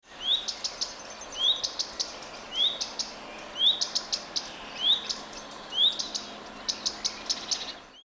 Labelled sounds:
Common Redstart (Phoenicurus phoenicurus)
- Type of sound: alarm call
- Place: Naturpark Stromberg-Heuchelberg, Baden-Württemberg, Germany
- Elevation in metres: 320
- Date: 2015-06-15
- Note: Edge of forest, morning